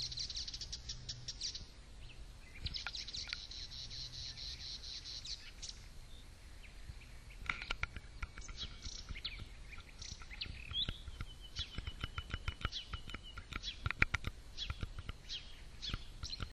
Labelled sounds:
Marsh Warbler (Acrocephalus palustris)
- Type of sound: song